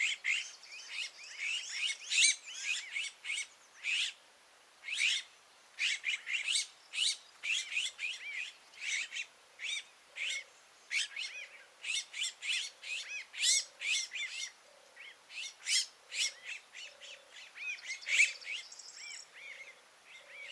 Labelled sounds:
Iberian Magpie (Cyanopica cooki)